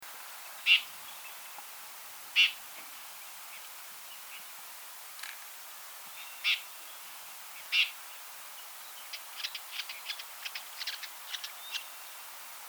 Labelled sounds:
Brown Shrike (Lanius cristatus)
- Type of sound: call
- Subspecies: cristatus
- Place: Mungunmorit, Töv (not exact location), Mongolia
- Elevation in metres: 1600
- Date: 2017-06-06 20:00